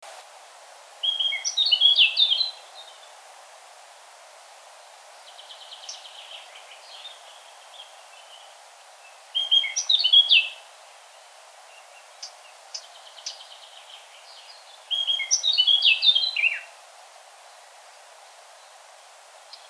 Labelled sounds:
Eurasian Blackcap (Sylvia atricapilla)
- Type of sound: alarm call, song
- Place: Siebentischwald, Augsburg, Bavarian Swabia, Bavaria -weLAGERÄ-kl.tan2, Germany
- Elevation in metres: 500
- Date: 2016-05-08 11:00